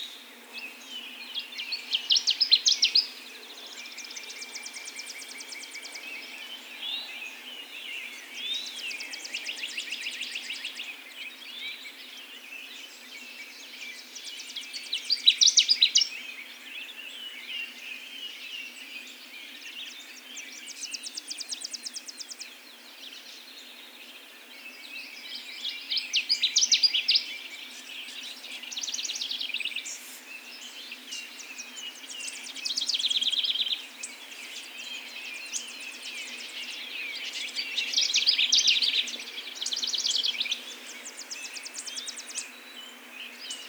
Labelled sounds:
Connecticut Warbler (Oporornis agilis)